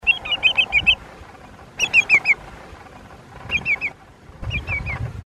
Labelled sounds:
Greater Yellowlegs (Tringa melanoleuca)
- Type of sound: call, song
- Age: adult
- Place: Humedal de Batuco, Chacabuco, Región Metropolitana, Chile
- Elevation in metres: 480
- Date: 2021-01-02 09:00